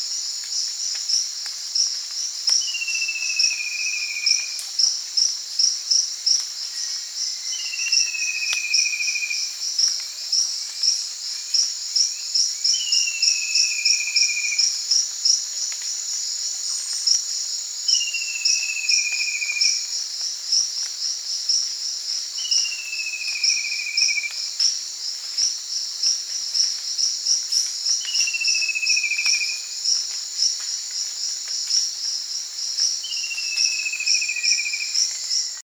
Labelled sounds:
Trilling Gnatwren (Ramphocaenus melanurus)
- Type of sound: song